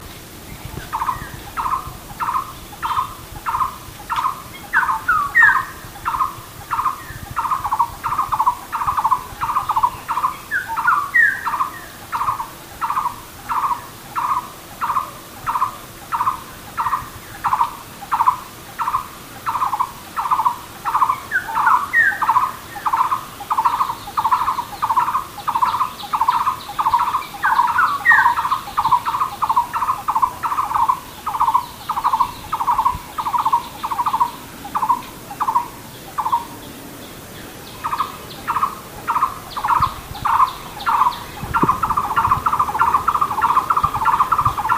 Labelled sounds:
Blue-throated Barbet (Psilopogon asiaticus)
- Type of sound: call
- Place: Narendrapur, West Bengal, India
- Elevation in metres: 00
- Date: 2012-03-10
- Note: Many bluethroated barbets calling together on a sunny day